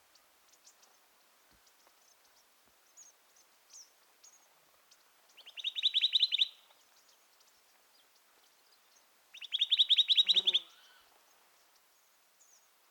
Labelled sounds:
Juniper Titmouse (Baeolophus ridgwayi)